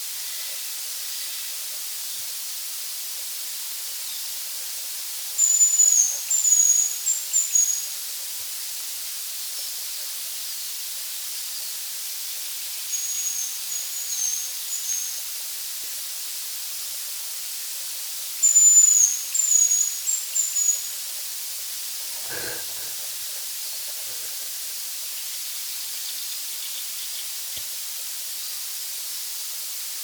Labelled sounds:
Hazel Grouse (Tetrastes bonasia)
- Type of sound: song